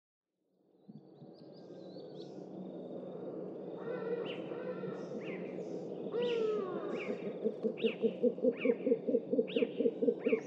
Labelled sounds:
Speckled Pigeon (Columba guinea)
- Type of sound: song
- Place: Simbo resort, Lake Langano, Ethiopia
- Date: 2015-12-08 7:00